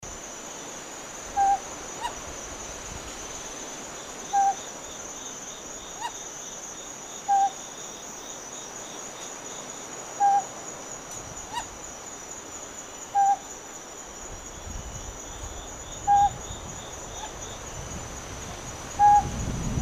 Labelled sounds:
Ryukyu Scops Owl (Otus elegans)
- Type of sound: call, song
- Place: Lanyu Island, Taiwan
- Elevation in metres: 20
- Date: 2009-04-21 19:00
- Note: Considered an endemic to Lanyu by some - Lanyu Scops-Owl